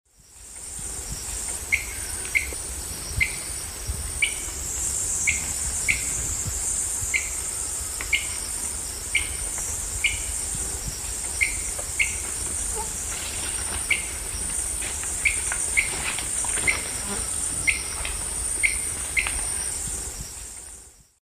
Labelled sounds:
White-eyed Tody-Tyrant (Hemitriccus zosterops)
- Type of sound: call
- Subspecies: zosterops
- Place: Orellana: 'Yuturi Lodge', s-bank Río Napo, Ecuador
- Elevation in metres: 220
- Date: 1995-06-03